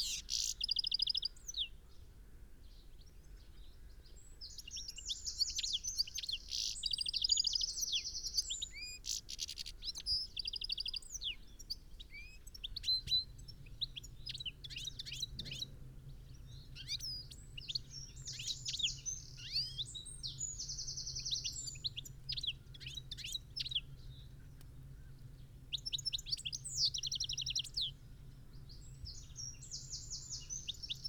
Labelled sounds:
European Goldfinch (Carduelis carduelis)